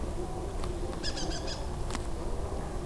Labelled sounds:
Dusky Thrush (Turdus eunomus)
- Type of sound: flight call
- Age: adult
- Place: Kaikoen Castle Park, Komoro, Nagano, Japan
- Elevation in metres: 650
- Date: 2023-01-15 16:30